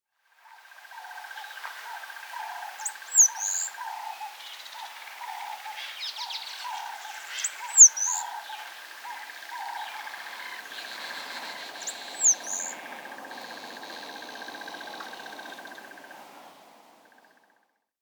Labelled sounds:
Fiscal Flycatcher (Melaenornis silens)
- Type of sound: song
- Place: Ekurhuleni (near Kempton Park), Ekurhuleni Metropolitan Municipality, Gauteng, South Africa
- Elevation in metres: 1700
- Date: 2023-08-20 07:30